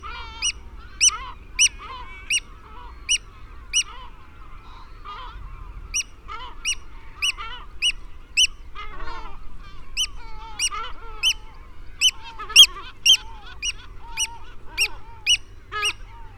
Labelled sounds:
Eurasian Oystercatcher (Haematopus ostralegus)
- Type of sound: alarm call, call, flight call
- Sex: female, male
- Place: Suffolk Coastal District, Suffolk, England, United Kingdom
- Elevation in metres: 0
- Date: 2009-06-18 04:50